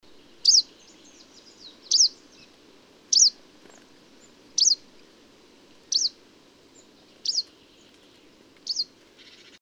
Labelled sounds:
Greenish Warbler (Phylloscopus trochiloides)
- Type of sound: call
- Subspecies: viridanus
- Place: near Akku, Kazakhstan
- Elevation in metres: 170
- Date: 2011-05-14 06:49